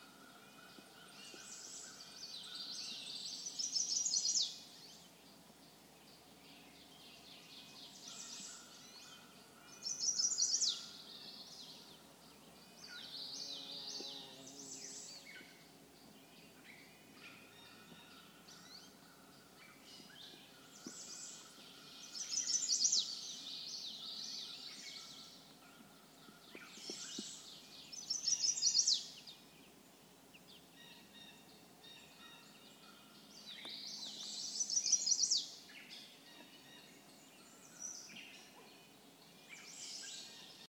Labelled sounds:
Chestnut-sided Warbler (Setophaga pensylvanica)
- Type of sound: song